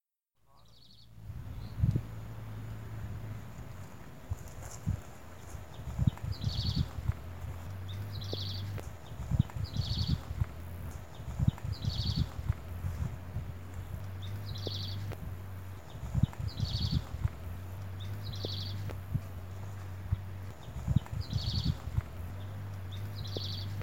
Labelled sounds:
Wedge-tailed Grass Finch (Emberizoides herbicola)
- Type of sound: song
- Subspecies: lucaris
- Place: Provincia de Puntarenas, Costa Rica
- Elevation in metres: 750
- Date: 2016-11-17 10:30